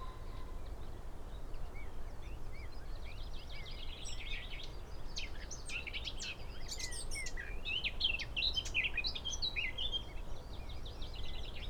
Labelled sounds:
Eurasian Blackcap (Sylvia atricapilla)
- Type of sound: song